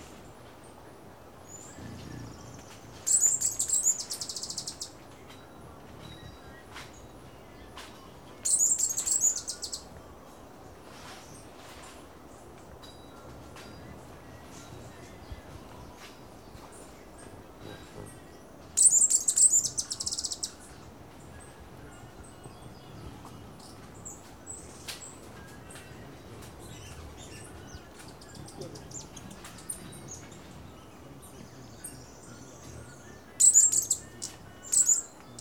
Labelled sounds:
Andean Emerald (Uranomitra franciae)
- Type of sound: song